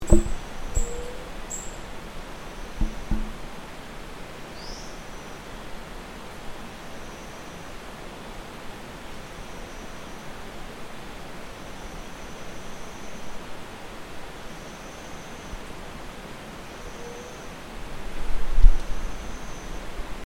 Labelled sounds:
White-tipped Dove (Leptotila verreauxi)
- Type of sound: song
- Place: Santa Fé de Antioquia, Antioquia, Colombia
- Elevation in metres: 700
- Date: 2017-06-23 17:00
- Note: Same individual as XC433580. After 5 minutes